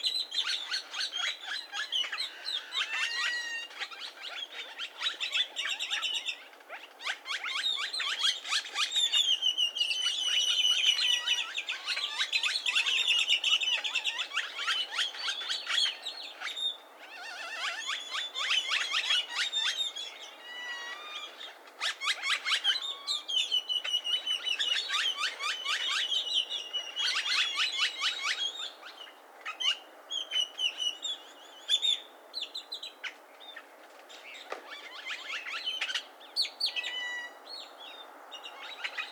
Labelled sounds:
Great-tailed Grackle (Quiscalus mexicanus)